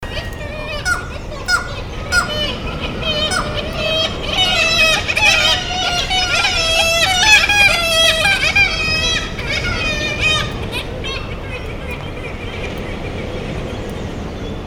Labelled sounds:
Black-legged Kittiwake (Rissa tridactyla)
- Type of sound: begging call, call, flight call
- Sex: female, male
- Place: Scarborough District (near Scarborough), North Yorkshire, England, United Kingdom
- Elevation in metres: 30
- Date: 2012-07-05 05:54
- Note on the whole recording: Kittiwake soundscape ... open mics ... birds nesting on hotel window ledges